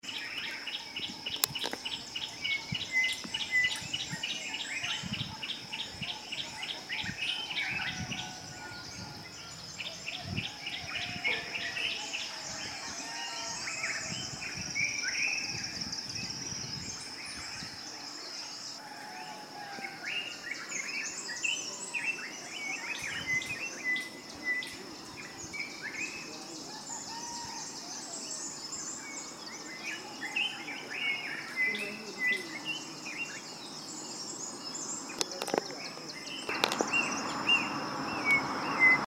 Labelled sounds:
Chinspot Batis (Batis molitor)
- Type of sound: call
- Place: Mundiyeghe, Nkhata Bay, Northern Region, Malawi
- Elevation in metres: 650
- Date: 2019-10-08 08:00
- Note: This call is a three note call tik tik tik. There are other birds too which I am not sure what they are one sounds like a Winter Wren, of course it is not Winter Wren. The call was recorded in the hill with deciduous forest. See discussion for ID